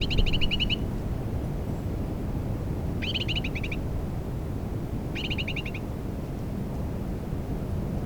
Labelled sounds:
Carolina Wren (Thryothorus ludovicianus)
- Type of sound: call
- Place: 17th Street Avalon, Cape May County, New Jersey, United States
- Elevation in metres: 0
- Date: 2017-01-19 11:14